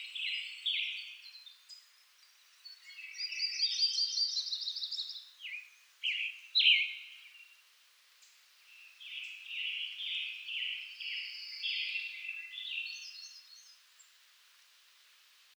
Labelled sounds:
Western Tanager (Piranga ludoviciana)
- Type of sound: song